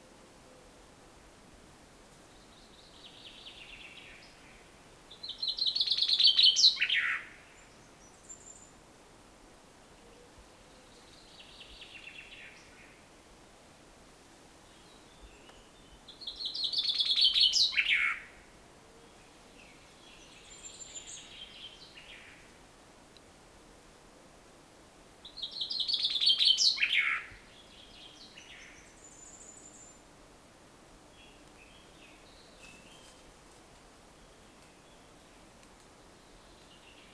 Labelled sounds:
Common Chaffinch (Fringilla coelebs)
- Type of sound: song